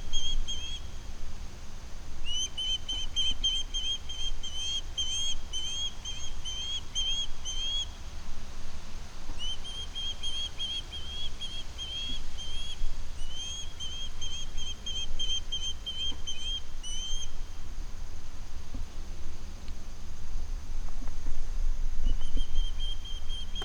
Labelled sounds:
Western Osprey (Pandion haliaetus)
- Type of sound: call